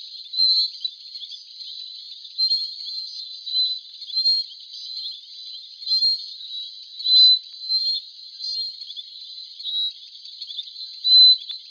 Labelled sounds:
Puerto Rican Whistling Frog (Eleutherodactylus cochranae)
- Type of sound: advertisement call
- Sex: male
- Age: adult
- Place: Naguabo, Río Blanco, Naguabo, Puerto Rico
- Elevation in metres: 20
- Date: 2013-05-22 20:45
- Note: High pass filtering to remove other species from drowning this one out